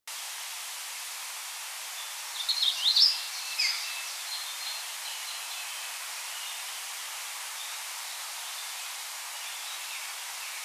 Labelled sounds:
Magnolia Warbler (Setophaga magnolia)
- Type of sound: song
- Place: Elsen's Hill, DuPage County, Illinois, United States
- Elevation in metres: 240
- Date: 2016-05-16 07:18